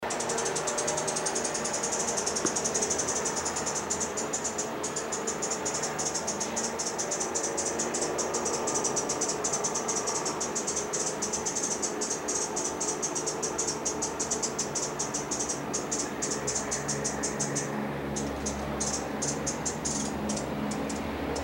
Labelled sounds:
Cinnamon Hummingbird (Amazilia rutila)
- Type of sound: alarm call
- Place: Tegucigalpa, Honduras
- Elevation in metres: 1000
- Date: 2013-10-02 15:30